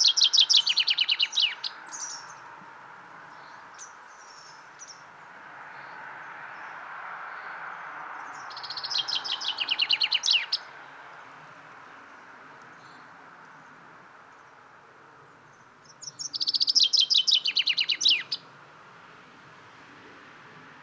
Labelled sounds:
Common Chaffinch (Fringilla coelebs)